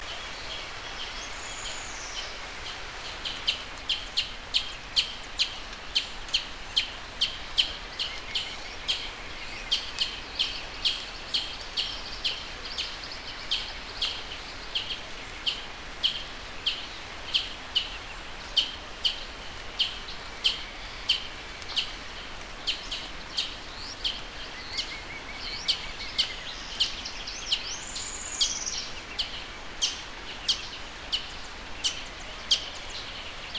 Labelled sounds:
Brazilian Tanager (Ramphocelus bresilia)